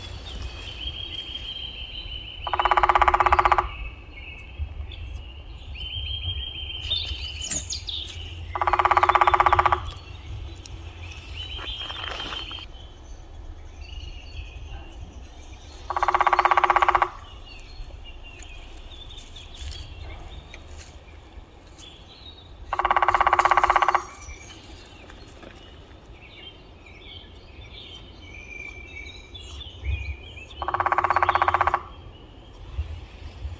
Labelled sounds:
Lesser Spotted Woodpecker (Dryobates minor)
- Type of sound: drumming
- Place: Havnehagen, Farsund, Agder, Norway
- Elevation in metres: 50
- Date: 2023-04-25 07:40